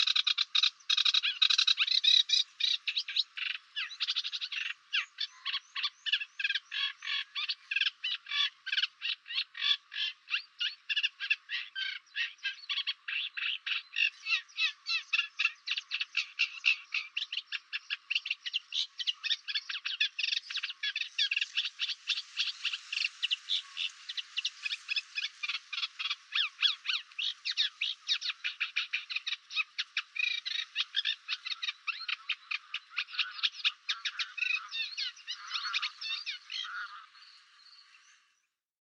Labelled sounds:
Eurasian Reed Warbler (Acrocephalus scirpaceus)